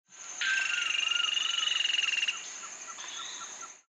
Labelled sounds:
Golden-collared Woodpecker (Veniliornis cassini)
- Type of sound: call
- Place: Mozeskreek area, W Suriname, Suriname
- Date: 2014-03-10 09:00